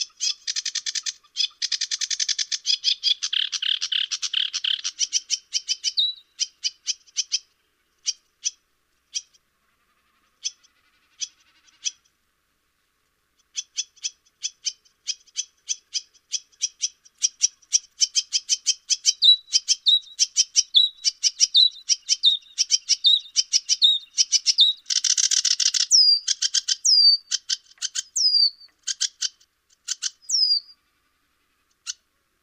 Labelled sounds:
Sedge Warbler (Acrocephalus schoenobaenus)
- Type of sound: song